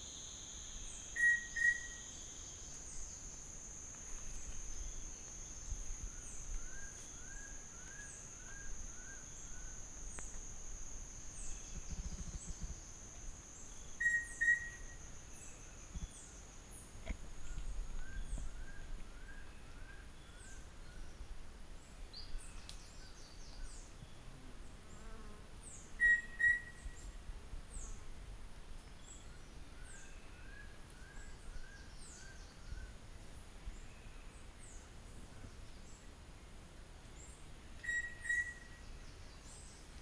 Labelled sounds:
Rufous-breasted Antthrush (Formicarius rufipectus)
- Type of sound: song